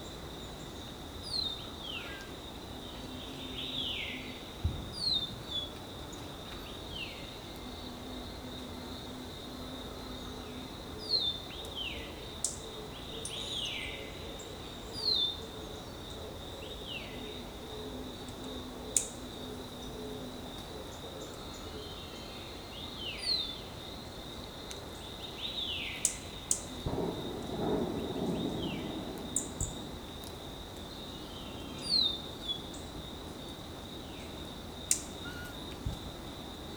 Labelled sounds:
Taiwan Vivid Niltava (Niltava vivida)
- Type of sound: call
- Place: Taiwan, Taichung City
- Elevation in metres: 1100
- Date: 2019-09-19 17:00